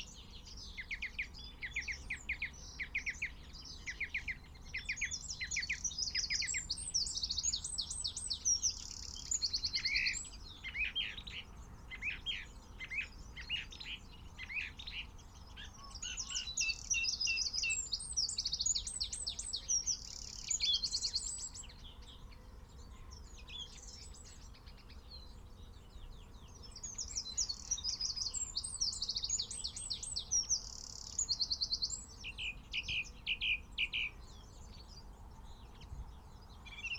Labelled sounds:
Song Thrush (Turdus philomelos)
- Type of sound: song